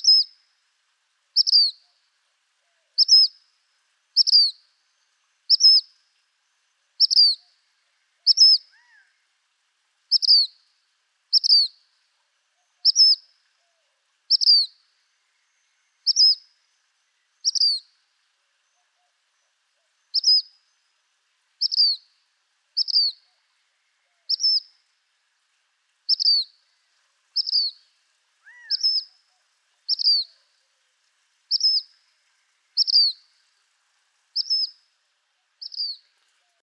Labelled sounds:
Black Phoebe (Sayornis nigricans)
- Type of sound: dawn song